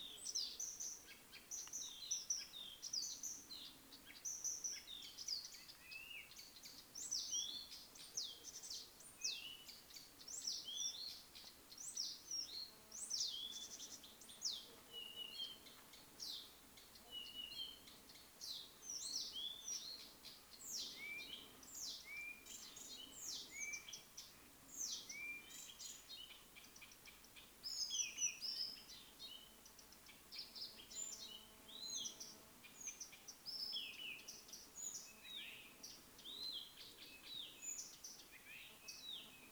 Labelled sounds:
Blyth's Reed Warbler (Acrocephalus dumetorum)
- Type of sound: song